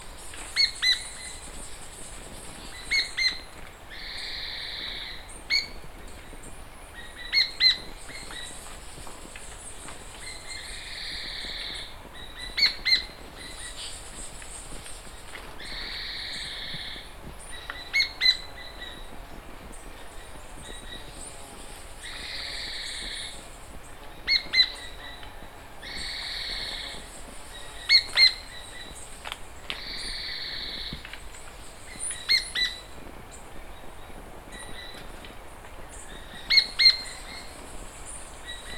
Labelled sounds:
Rufous Spinetail (Synallaxis unirufa)
- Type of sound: song
- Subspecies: meridana
- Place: Guaramacal NP, Trujillo, Venezuela
- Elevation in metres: 1600
- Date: 1997-12-29 07:30
- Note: ID certainty 100%. (Archiv. tape 62 side B track 22 seq. A)